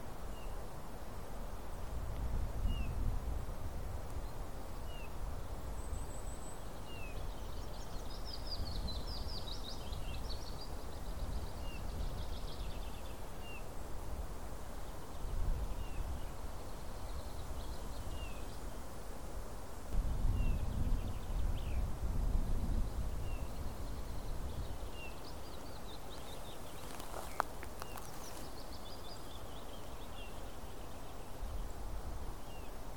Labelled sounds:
Eurasian Bullfinch (Pyrrhula pyrrhula)
- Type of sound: call
- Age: adult
- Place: RSPB Corrimony, Highland Council, Scotland, United Kingdom
- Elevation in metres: 240
- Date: 2021-06-13 17:00
- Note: Pair seen to fly into nearby trees where they began calling